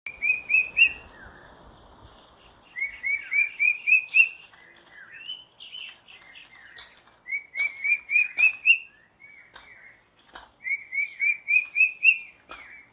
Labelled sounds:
Fork-tailed Drongo-Cuckoo (Surniculus dicruroides)
- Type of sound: call
- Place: hingolgadh nature education sanctuary gujarat, India
- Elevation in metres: 240
- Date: 2015-07-11 10:20